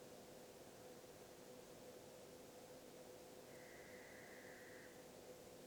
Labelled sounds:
Western Barn Owl (Tyto alba)
- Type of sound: flight call, nocturnal flight call
- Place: Wijk bij Duurstede, Utrecht, Netherlands
- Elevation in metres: 4
- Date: 2020-04-02 4:37
- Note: Nocturnal recording from backyard. Olympus LS12 with 2 Primo EM172 mics